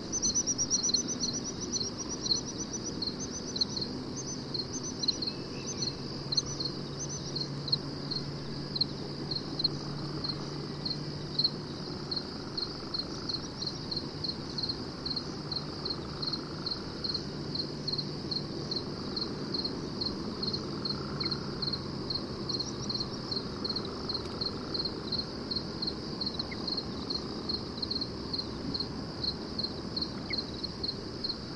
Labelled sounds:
Lichtenstein's Sandgrouse (Pterocles lichtensteinii)